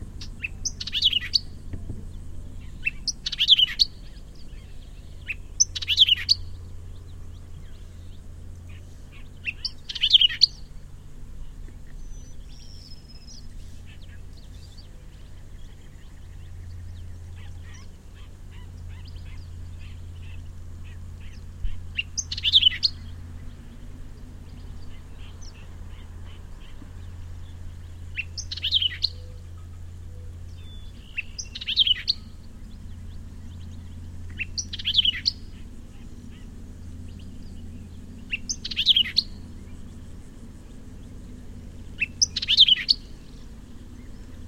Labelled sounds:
White-eyed Vireo (Vireo griseus)
- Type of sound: song
- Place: General Bravo, Nuevo León, Mexico
- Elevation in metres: 260
- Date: 2017-07-17 12:00